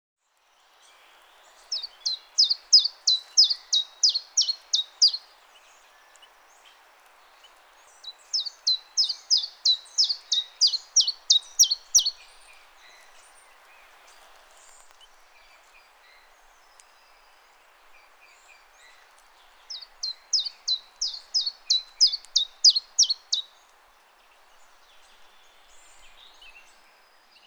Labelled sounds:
Common Chiffchaff (Phylloscopus collybita)
- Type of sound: song
- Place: Grimault, Yonne, Burgandy, France
- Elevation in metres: 190
- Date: 2006-04-03